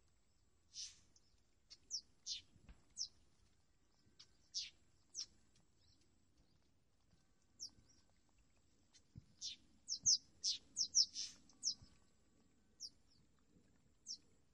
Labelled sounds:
Black-headed Weaver (Ploceus melanocephalus)